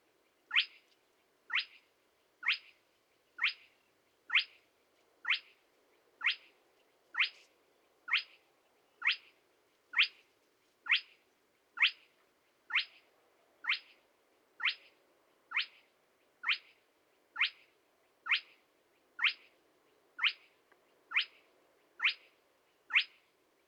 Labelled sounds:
Spotted Crake (Porzana porzana)
- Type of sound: song